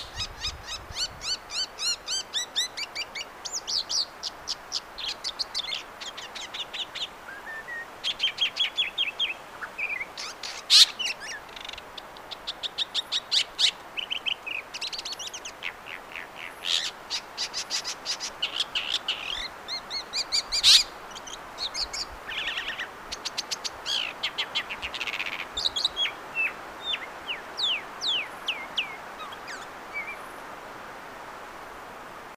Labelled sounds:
Great Woodswallow (Artamus maximus)
- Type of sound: song